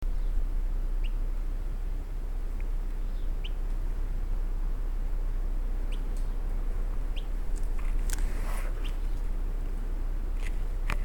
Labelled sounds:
Pine Flycatcher (Empidonax affinis)
- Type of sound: call
- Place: Aliso Springs, Pima County, Arizona, United States
- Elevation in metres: 1700
- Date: 2016-06-09 16:30